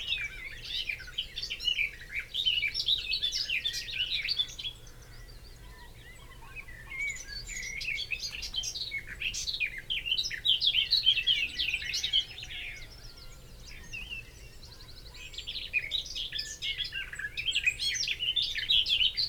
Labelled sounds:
Garden Warbler (Sylvia borin)
- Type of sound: song